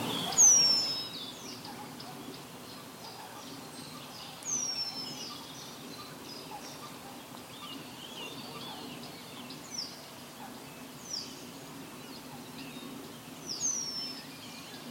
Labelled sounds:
Eurasian Penduline Tit (Remiz pendulinus)
- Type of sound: call
- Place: Gmina Twardogóra (near Nowa Wieś Goszczańska), oleśnicki, Województwo dolnośląskie, Poland
- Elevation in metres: 120
- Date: 2017-03-31 09:30